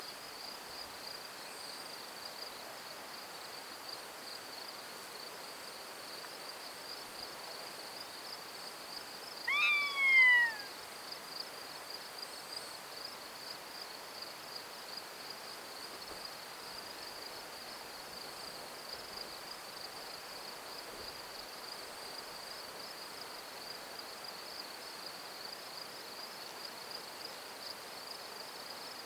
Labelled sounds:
Ferruginous Hawk (Buteo regalis)
- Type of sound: call
- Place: Big Butter Creek Lane, Morrow County, Oregon, United States
- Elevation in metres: 440
- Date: 2022-06-15 14:54